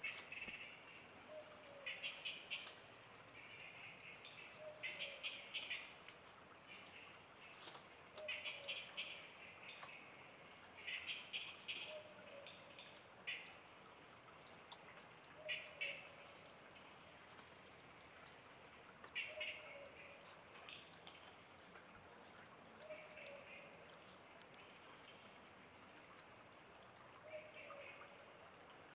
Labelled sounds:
Australian Boobook (Ninox boobook)
- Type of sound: call